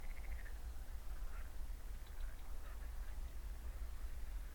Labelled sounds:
Baillon's Crake (Zapornia pusilla)
- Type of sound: Territorial call, call
- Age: adult
- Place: Arrondissement d'Abbeville (near Port-le-Grand), Somme, Hauts-de-France, France
- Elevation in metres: 0
- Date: 2021-05-30 02:15
- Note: The first part of the territorial call described by Taylor & Van Perlo (1998) as "krakrakra-chachachacha"